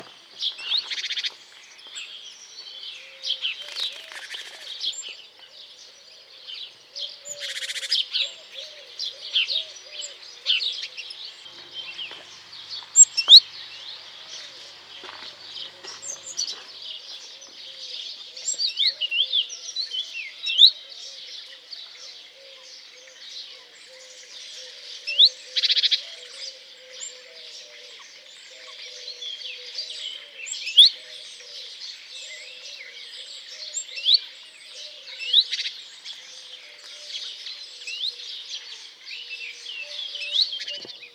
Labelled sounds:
Great Tit (Parus major)
- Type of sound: "duit" call. Chiffchaff-like call, call
- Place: Vauvert, Gard, Occitanie, France
- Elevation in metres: 0
- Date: 2017-07-22 06:30